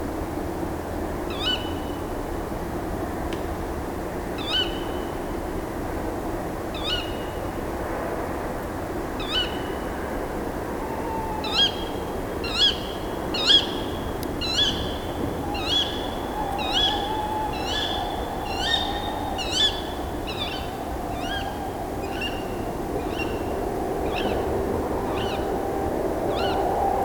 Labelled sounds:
Tawny Owl (Strix aluco)
- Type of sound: call, song
- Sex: female, male
- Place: Bavaria (near Krailling), Oberbayern, Bayern, Germany
- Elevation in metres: 550
- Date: 2016-05-09 23:30
- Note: Both male song and female call